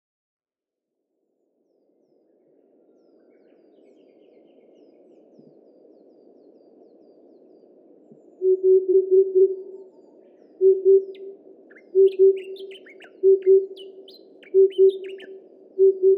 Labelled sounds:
Oriental Cuckoo (Cuculus optatus)
- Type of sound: song
- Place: Oketo Lake forest, Hokkaido, Japan
- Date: 2015-06-02 6:00